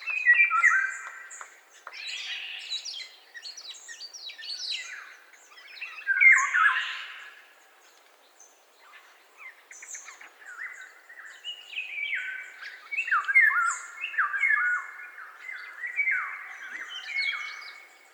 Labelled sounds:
Eurasian Golden Oriole (Oriolus oriolus)